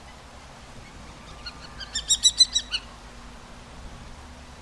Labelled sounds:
Common Kestrel (Falco tinnunculus)
- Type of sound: alarm call, flight call
- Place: Pléhédel, Côtes-d'Armor, Bretagne, France
- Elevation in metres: 90
- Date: 2020-11-05 10:30
- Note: Continuous diurnal recording